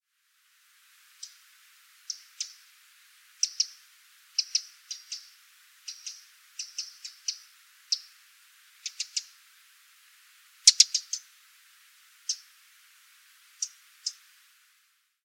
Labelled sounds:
Eurasian Wren (Troglodytes troglodytes)
- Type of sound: call
- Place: Riesewohld, Dithmarschen, Schleswig-Holstein, Germany
- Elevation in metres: 33
- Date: 2007-12-19